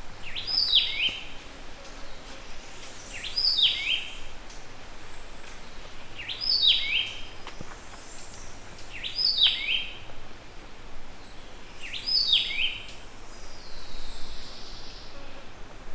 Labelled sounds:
Puerto Rican Vireo (Vireo latimeri)
- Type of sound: song